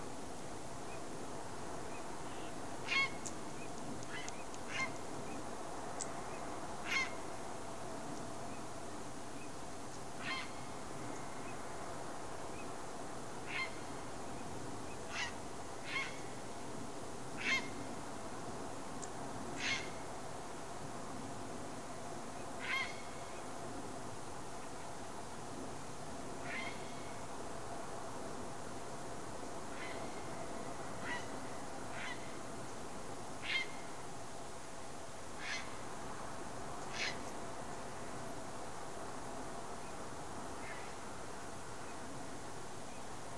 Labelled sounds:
Grey Heron (Ardea cinerea)
- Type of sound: call
- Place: Tacumshin Lake (East End), County Wexford, Ireland
- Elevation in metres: 0
- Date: 2022-03-23 19:30